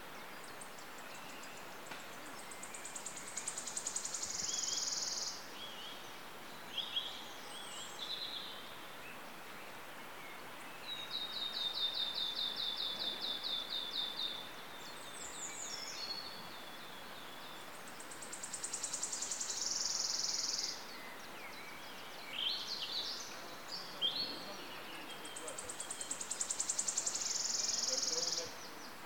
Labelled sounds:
Wood Warbler (Phylloscopus sibilatrix)
- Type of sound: anthropogenic:, song
- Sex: male
- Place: Wyre Forest, Worcestershire, England, United Kingdom
- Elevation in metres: 80
- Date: 2021-05-19 12:00
- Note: The Wyre Forest is one of the largest areas of semi-natural (partially unmanaged) woodland in the UK measuring 26.34 square kilometres. No modifications were made to this recording of a spring male bird observed song flighting in the lower branches of oak trees in an area of open woodland in its breeding territory